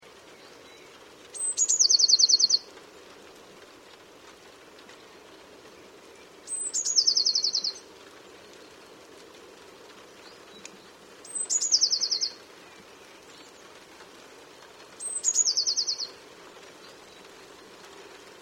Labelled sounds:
Eurasian Blue Tit (Cyanistes caeruleus)
- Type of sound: song
- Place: Collbató, El Baix Llobregat, Catalunya, Spain
- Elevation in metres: 360
- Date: 2021-04-16 19:00
- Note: Rainy weather